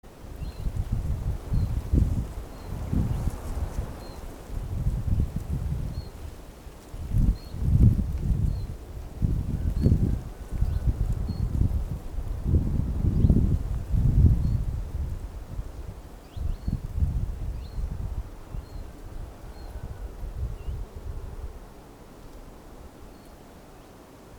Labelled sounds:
Common Chiffchaff (Phylloscopus collybita)
- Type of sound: call
- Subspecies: tristis
- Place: Nizhnii Baskunchak, Akhtubinsky District, Astrakhanskaya oblast', Russian Federation
- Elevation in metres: -20
- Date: 2021-09-26 07:00